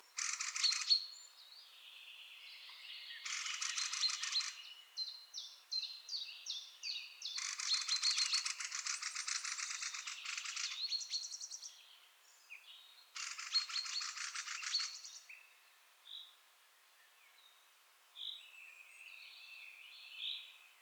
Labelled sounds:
Mistle Thrush (Turdus viscivorus)
- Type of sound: alarm call
- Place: Stolowe Mts. NP, Kłodzko County, Lower Silesian Voivodeship, Poland
- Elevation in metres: 700
- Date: 2020-06-08 19:00
- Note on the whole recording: alarm probably for owl (near the big hole in beech)